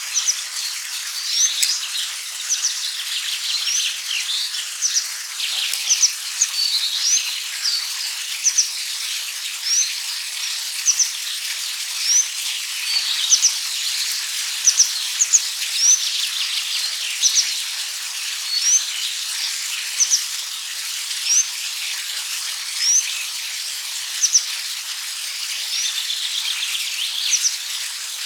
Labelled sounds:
Grey Wagtail (Motacilla cinerea)